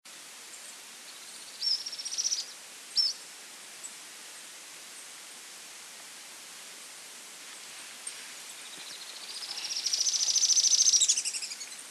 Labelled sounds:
Black-throated Thistletail (Asthenes harterti)
- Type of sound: call, song
- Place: Corani, Chapare, Cochabamba, Bolivia
- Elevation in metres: 3300
- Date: 2021-02-23 18:03
- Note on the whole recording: DCB 829-11e